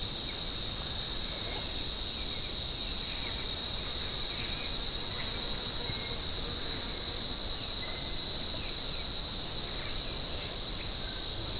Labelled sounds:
Malaita White-eye (Zosterops stresemanni)
- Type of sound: call, flight call
- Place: Bridge, Malaita Province, Solomon Islands
- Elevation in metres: 100
- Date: 2015-10-26 10:00